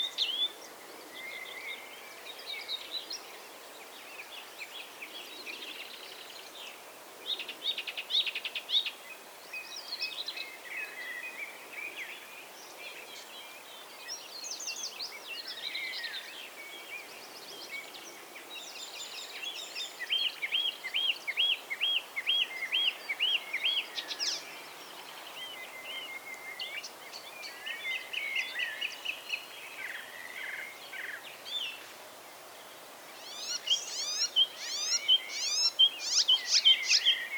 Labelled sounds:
Icterine Warbler (Hippolais icterina)
- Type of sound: song